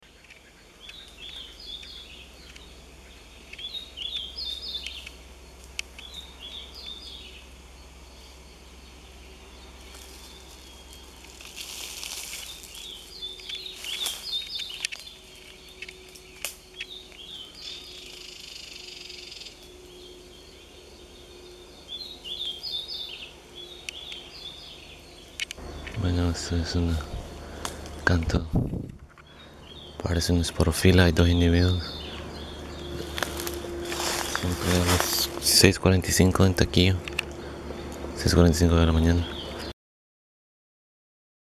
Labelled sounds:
Blue Bunting (Cyanocompsa parellina)
- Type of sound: song
- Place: Taquillo, La Libertad, El Salvador
- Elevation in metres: 50
- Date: 2015-05-17 06:00